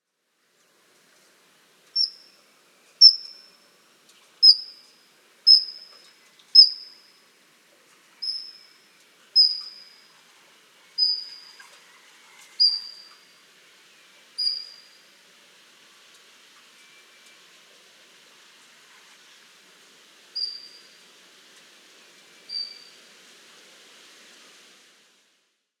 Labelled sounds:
Rufous Treecreeper (Climacteris rufus)
- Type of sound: call
- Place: Tomingley Rd, Dryandra Woodland, Western Australia, Australia
- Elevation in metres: 340
- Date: 2017-07-25 08:30